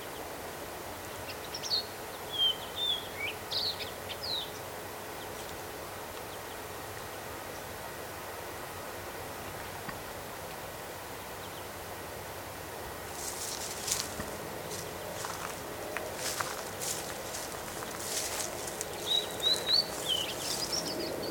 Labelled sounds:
Red Fox Sparrow (Passerella iliaca)
- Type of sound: song